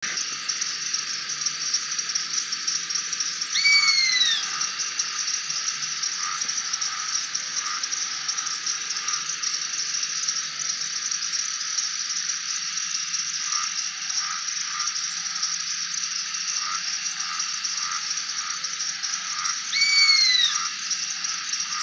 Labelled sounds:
Striped Owl (Asio clamator)
- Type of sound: song
- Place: Montanha, Espírito Santo, Brazil
- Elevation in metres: 190
- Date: 2020-11-23 06:30
- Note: FCF 02930